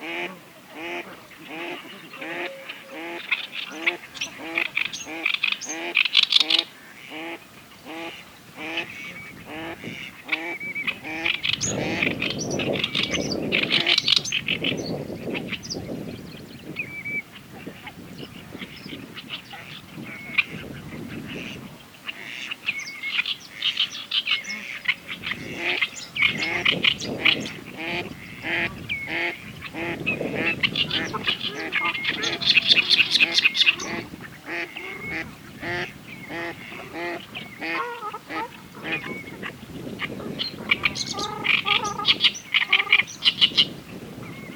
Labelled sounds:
Eastern Spot-billed Duck (Anas zonorhyncha)
- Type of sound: call